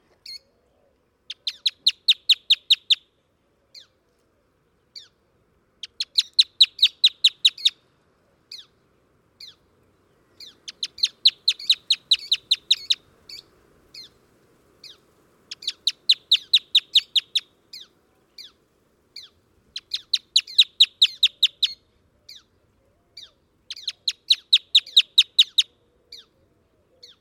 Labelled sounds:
Chaco Earthcreeper (Tarphonomus certhioides)
- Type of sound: song
- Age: adult
- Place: Los Conquistadores, Federación, Entre Ríos, Argentina
- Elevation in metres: 70
- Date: 2022-12-15 10:30